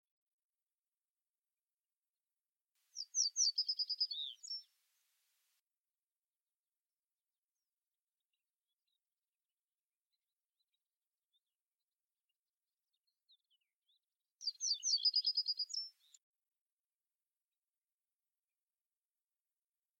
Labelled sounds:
Common Reed Bunting (Emberiza schoeniclus)
- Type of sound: song
- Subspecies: schoeniclus
- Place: Barville-en-Gâtinais, Loiret, Centre-Val de Loire, France
- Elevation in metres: 100
- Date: 2018-05-16 10:00